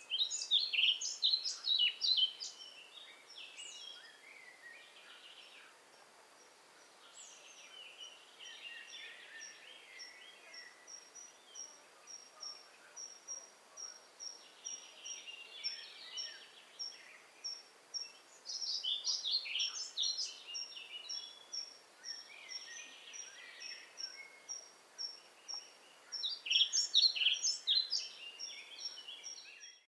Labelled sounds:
European Pied Flycatcher (Ficedula hypoleuca)